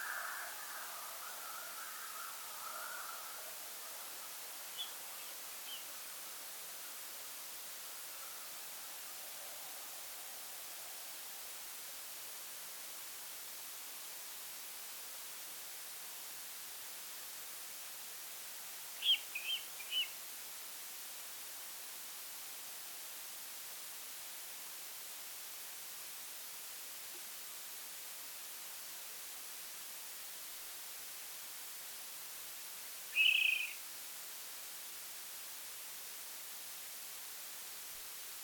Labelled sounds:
Water Rail (Rallus aquaticus)
- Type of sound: nocturnal flight call
- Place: Great Britain (near Langtoft), Lincolnshire, England, United Kingdom
- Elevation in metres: 10
- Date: 2020-04-15 02:07